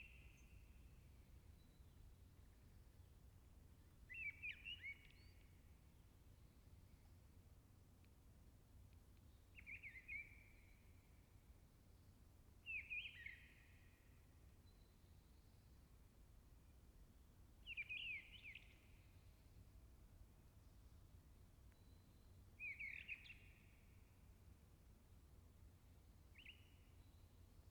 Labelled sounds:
Mistle Thrush (Turdus viscivorus)
- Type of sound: song